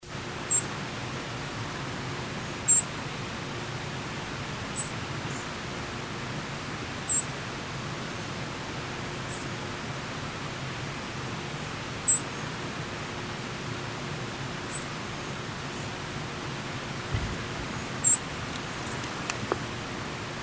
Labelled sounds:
Tucuman Mountain Finch (Poospiza baeri)
- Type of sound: call
- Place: Salta: Finca El Candado, Argentina
- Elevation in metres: 2920
- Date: 2009-03-28 07:45
- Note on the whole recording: Tape ref. A 133-137, 142-154